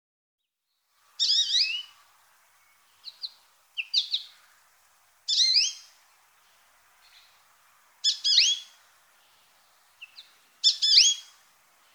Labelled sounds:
American Goldfinch (Spinus tristis)
- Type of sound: song
- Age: adult
- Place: Toronto, Toronto Division, Ontario, Canada
- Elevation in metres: 120
- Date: 2018-05-08 06:00
- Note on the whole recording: Neumann KMR82i. In backyard tree